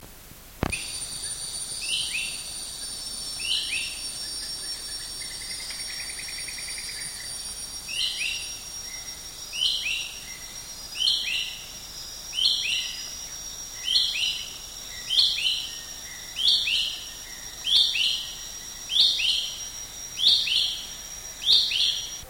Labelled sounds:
Malaysian Hawk-Cuckoo (Hierococcyx fugax)
- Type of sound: song
- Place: Sabah, Malaysia
- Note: Previously published on AVoCet as AV5016. Certainty: 100%. ID determined by: not specifically indicated; recordist normally sees birds recorded and indicates if any question; distinctive. GPS: very rough estimate from Google Earth